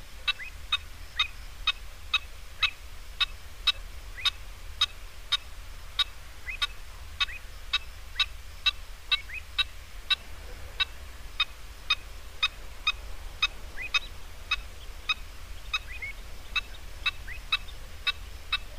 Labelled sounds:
Black-winged Stilt (Himantopus himantopus)
- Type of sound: call